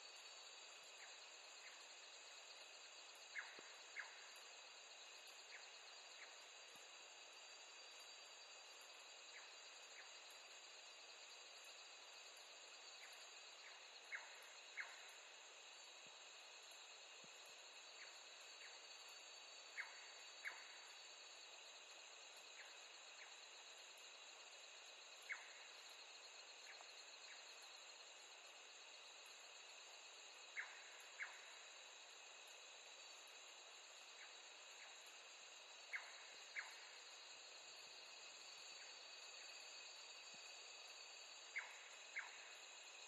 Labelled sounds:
Mees's Nightjar (Caprimulgus meesi)
- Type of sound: song
- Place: Pantar Island, near Bagang, Indonesia
- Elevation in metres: 80
- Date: 2013-11-05 21:28